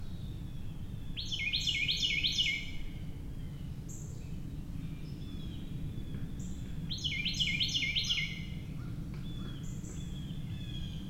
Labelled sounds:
Carolina Wren (Thryothorus ludovicianus)
- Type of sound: Teakettle song, song
- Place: Marsh Creek State Park, Chester, Pennsylvania, United States
- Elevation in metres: 120
- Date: 2013-07-07 09:00
- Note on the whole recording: Singing Carolina Wren a bit agitated due to my presence. Perched in vegetation and on a tree trunk several feet off the ground. I discovered fledglings nearby. Habitat: mature deciduous upland forest